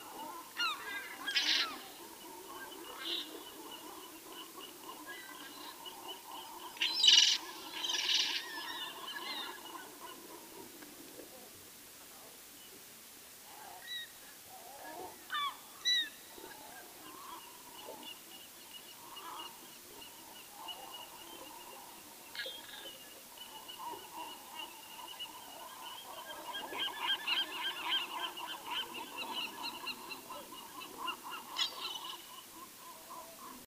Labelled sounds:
Western Gull (Larus occidentalis)
- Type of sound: call